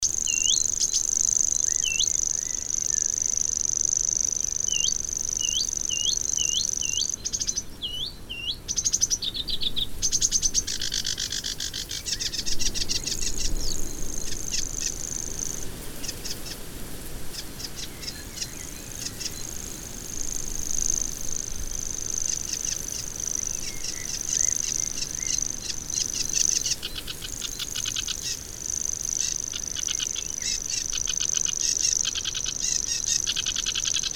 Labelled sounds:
Sedge Warbler (Acrocephalus schoenobaenus)
- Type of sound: song
- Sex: male
- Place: Dervaig, Argyll and Bute, Scotland, United Kingdom
- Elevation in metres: 0
- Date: 2011-05-01 05:30
- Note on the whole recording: Sedge warbler singing in a reedbed ... grasshopper warbler nearby ... parabolic used